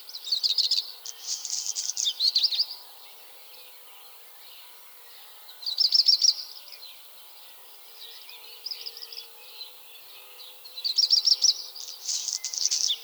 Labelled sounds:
Black Redstart (Phoenicurus ochruros)
- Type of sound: song